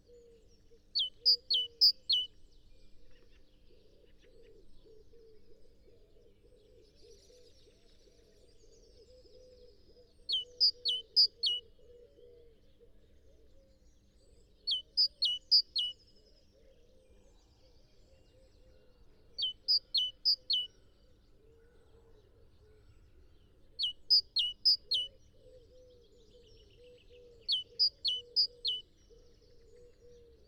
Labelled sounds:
Great Tit (Parus major)
- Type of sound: song